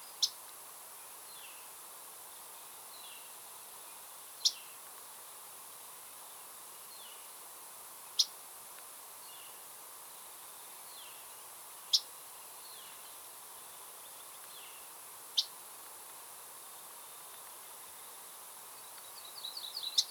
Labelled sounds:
Audubon's Warbler (Setophaga auduboni)
- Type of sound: call